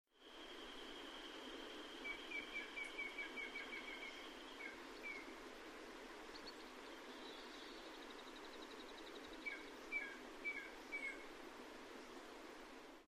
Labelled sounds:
Cajamarca Antpitta (Grallaria cajamarcae)
- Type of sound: song?
- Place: bosque protector Pagaibamba, Chotas, Cajamarca, Peru
- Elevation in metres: 3000
- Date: 2008-08-18 6:11
- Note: these longer songs can be much longer than this one